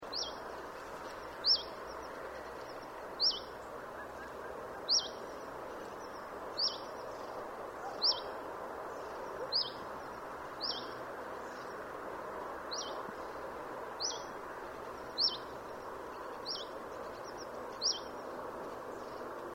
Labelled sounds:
Common Chiffchaff (Phylloscopus collybita)
- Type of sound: call
- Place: Torrent del Castell, PN.Montserrat, Spain
- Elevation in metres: 440
- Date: 2017-03-19 11:30